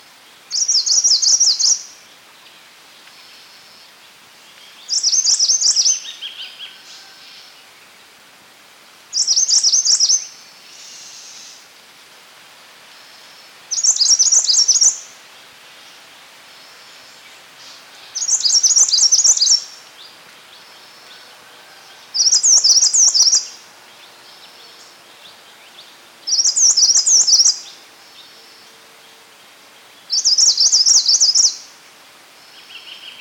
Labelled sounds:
Davison's Leaf Warbler (Phylloscopus intensior)
- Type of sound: song
- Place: Chiang Mai, Amphoe Mueang Chiang Mai, Chang Wat Chiang Mai, Thailand
- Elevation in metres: 1100
- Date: 1983-02-03 11:30
- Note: Edge of evergreen forest at 1050m